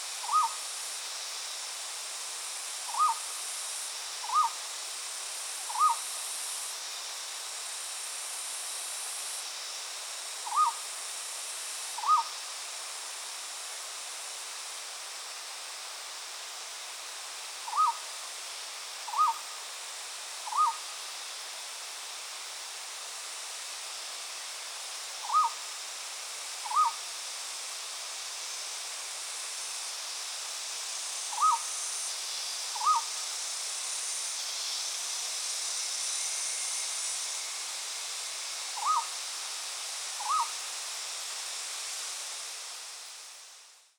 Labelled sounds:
Necklaced Barbet (Psilopogon auricularis)
- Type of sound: call